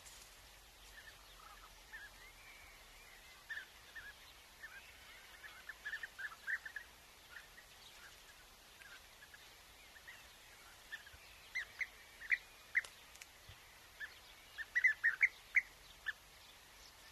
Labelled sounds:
European Bee-eater (Merops apiaster)